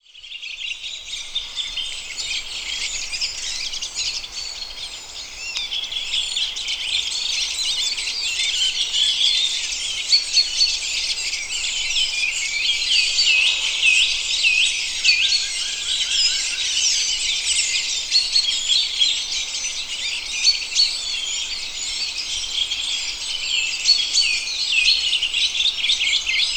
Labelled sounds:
Redwing (Turdus iliacus)
- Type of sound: call
- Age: adult
- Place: Viborg, Viborg Municipality, Central Denmark Region, Denmark
- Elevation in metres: 20
- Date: 2024-04-01 08:50
- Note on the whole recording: A flock of birds moving around in the treetops. Ambient noise reduced through EQ